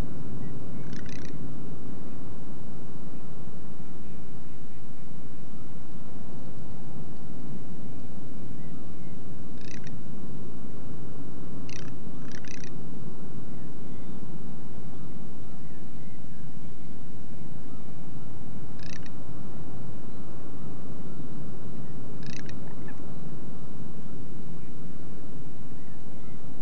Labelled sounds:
Garganey (Spatula querquedula)
- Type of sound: nocturnal flight call